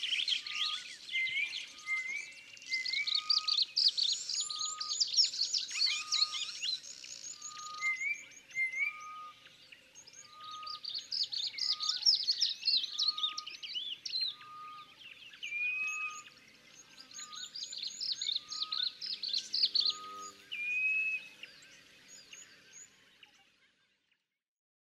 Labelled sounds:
Red-faced Crombec (Sylvietta whytii)
- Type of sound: song